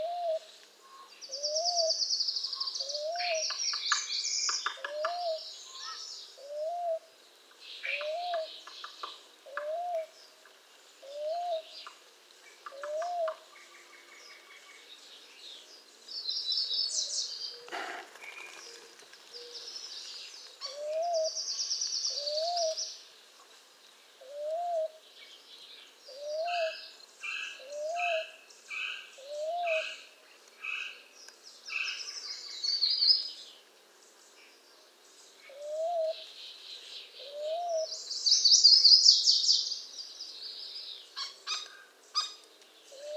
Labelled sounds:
Common Ground Dove (Columbina passerina)
- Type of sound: song